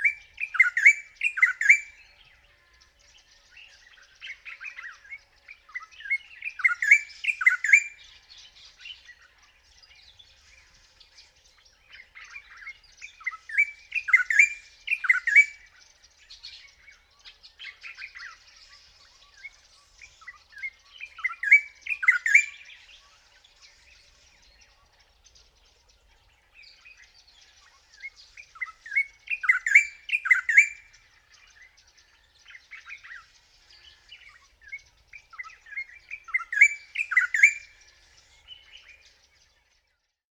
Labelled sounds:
White-browed Robin-Chat (Cossypha heuglini)
- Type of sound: song